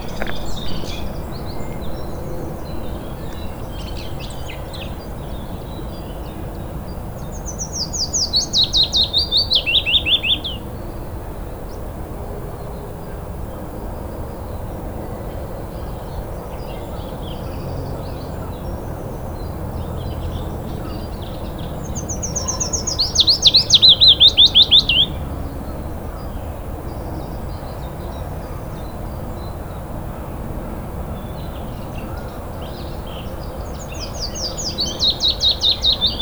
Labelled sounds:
Willow Warbler (Phylloscopus trochilus)
- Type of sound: song